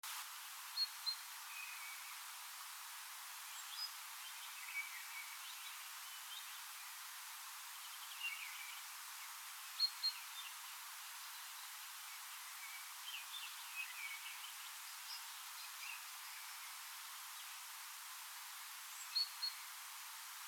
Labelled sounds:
Eurasian Blue Tit (Cyanistes caeruleus)
- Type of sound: call, song
- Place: Siebentischwald, Augsburg, Bavarian Swabia, Bavaria -rewe.tassi 1, Germany
- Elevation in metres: 500
- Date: 2017-03-12 08:00